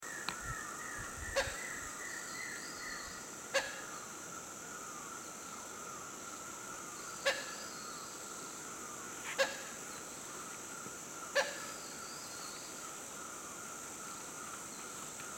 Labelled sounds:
Rufous-necked Hornbill (Aceros nipalensis)
- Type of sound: alarm call
- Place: Mongar, Bhutan
- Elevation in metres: 2000
- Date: 2017-06-12 19:00